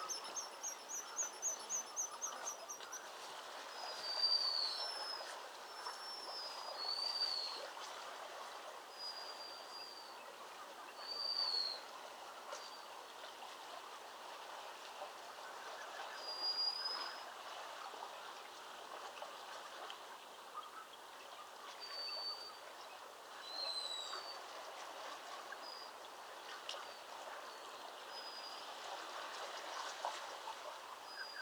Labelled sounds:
Black Guillemot (Cepphus grylle)